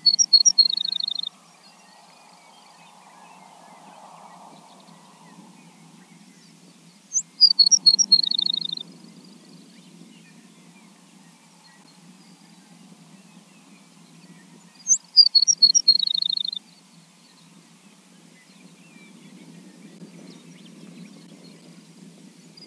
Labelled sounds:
Baird's Sparrow (Centronyx bairdii)
- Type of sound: song